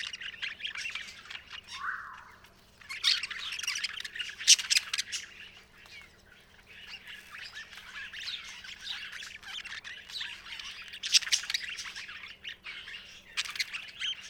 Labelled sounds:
Budgerigar (Melopsittacus undulatus)
- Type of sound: call